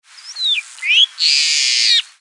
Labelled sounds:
Long-tailed Meadowlark (Leistes loyca)
- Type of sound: song
- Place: Bahia Blanca, Buenos Aires, Argentina
- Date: 1999-12-11